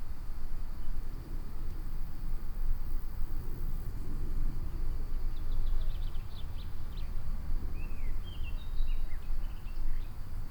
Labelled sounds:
Roesel’s Bush-cricket (Roeseliana roeselii)
- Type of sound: calling song